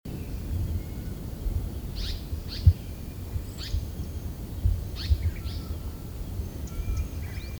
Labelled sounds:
Indian Paradise Flycatcher (Terpsiphone paradisi)
- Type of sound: aberrant
- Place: Thammanayakanahalli, Bangalore Urban, Karnataka, India
- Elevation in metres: 900
- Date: 2020-03-21 08:00
- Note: there were 2-3 together in Rufus morph. mostly immature, but not sure